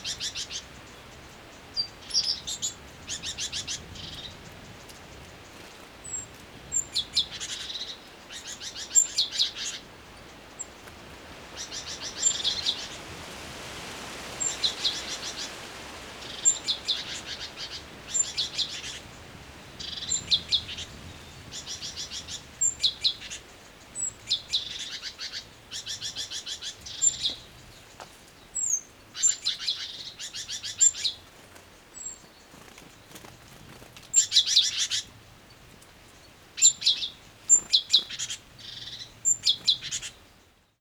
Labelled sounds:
Great Tit (Parus major)
- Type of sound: call